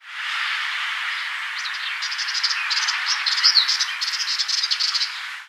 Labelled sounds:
Sardinian Warbler (Curruca melanocephala)
- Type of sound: song
- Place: Chania, Crete, Crete Region, Greece
- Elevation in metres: 20
- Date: 2017-03-17 10:00